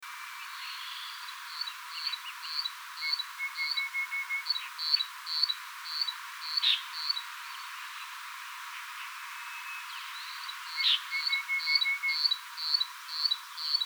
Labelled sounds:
Russet Bush Warbler (Locustella mandelli)
- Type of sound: song
- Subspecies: melanorhyncha
- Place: Bamianshan NR, Chenzhou Shi, Hunan Sheng, China
- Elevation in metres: 1500
- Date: 2014-05-04 07:30